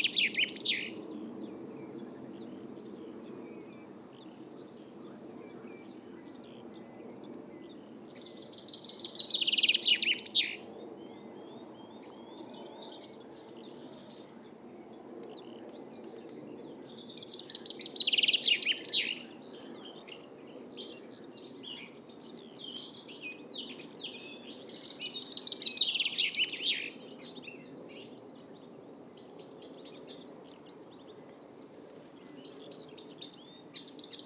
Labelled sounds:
Common Chaffinch (Fringilla coelebs)
- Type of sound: song